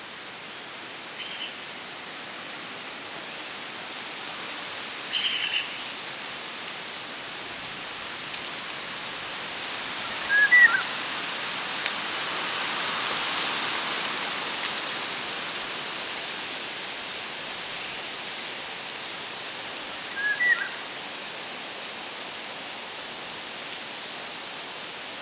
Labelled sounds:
Eurasian Golden Oriole (Oriolus oriolus)
- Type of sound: song